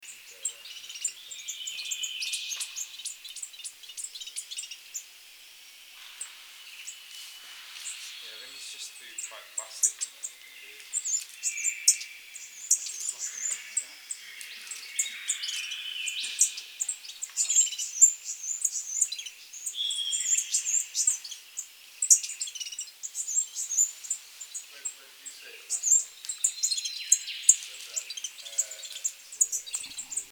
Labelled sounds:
White-browed Scrubwren (Sericornis frontalis)
- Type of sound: call
- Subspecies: frontalis
- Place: Wirrawilla Rainforest walk, Toolangi, Victoria, Australia
- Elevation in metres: 650
- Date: 2015-10-13 10:47